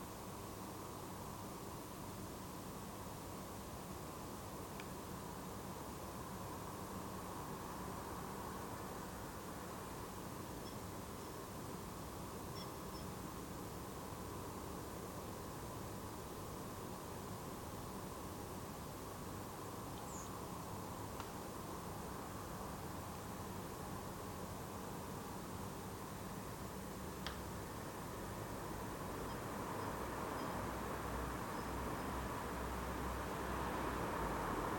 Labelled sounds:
Eurasian Coot (Fulica atra)
- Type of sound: nocturnal flight call